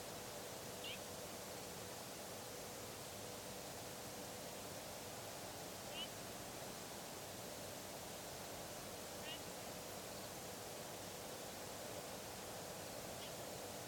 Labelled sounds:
Trumpeter Finch (Bucanetes githagineus)
- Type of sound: flight call, nocturnal flight call
- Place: Province de Boulemane, Fès-Meknès, Morocco
- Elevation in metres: 950
- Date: 2020-06-13 03:20